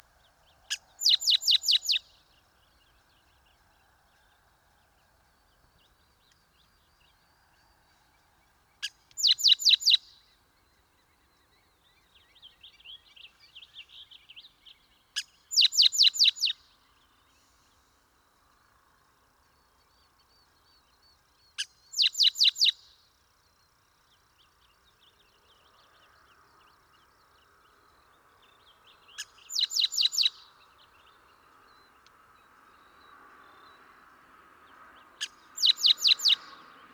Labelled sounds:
Canyon Towhee (Melozone fusca)
- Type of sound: song
- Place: Laguna de Texcoco, Texcoco Municipality, Estado de México, Mexico
- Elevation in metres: 2200
- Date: 2022-08-18 06:54